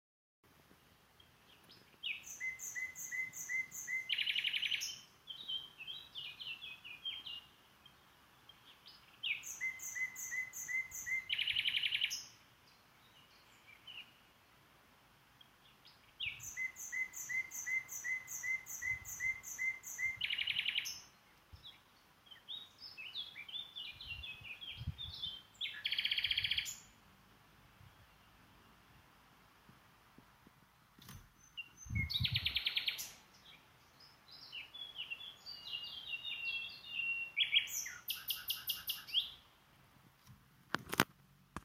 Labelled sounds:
Common Nightingale (Luscinia megarhynchos)
- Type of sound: song
- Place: Bibbiena Corsalone (near Corsalone), Provincia di Arezzo, Toscana, Italy
- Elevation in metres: 320
- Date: 2023-06-17 15:00